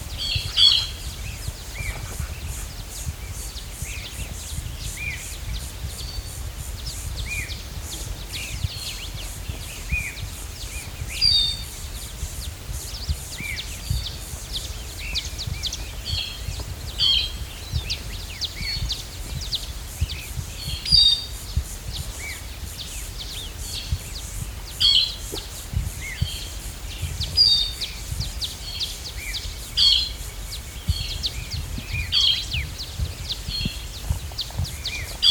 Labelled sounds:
Andean Slaty Thrush (Turdus nigriceps)
- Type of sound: call